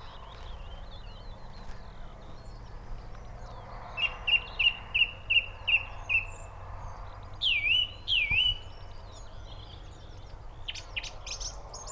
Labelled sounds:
Song Thrush (Turdus philomelos)
- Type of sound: song